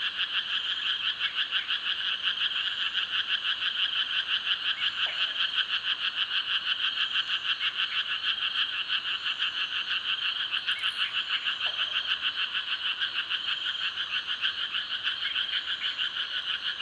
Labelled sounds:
Broad-palmed Frog (Litoria latopalmata)
- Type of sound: advertisement call